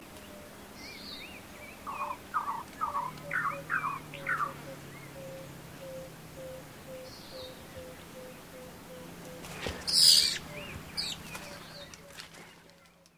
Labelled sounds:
White-crested Helmetshrike (Prionops plumatus)
- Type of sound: alarm call, song
- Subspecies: plumatus
- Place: Orodara, Hauts-Bassins Region, Burkina Faso
- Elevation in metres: 500
- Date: 2017-10-22 14:00
- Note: A little group foraging in the wooded savannah. Alarm call at the end of the recording